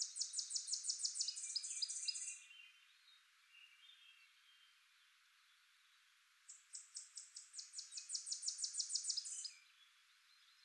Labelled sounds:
Tennessee Warbler (Leiothlypis peregrina)
- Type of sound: song